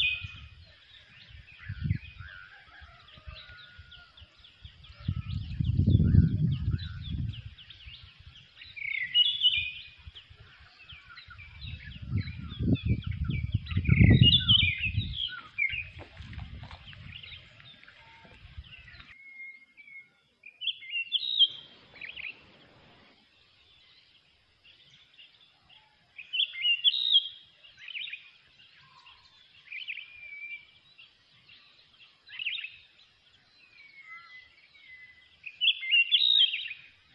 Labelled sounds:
Rüppell's Robin-Chat (Cossypha semirufa)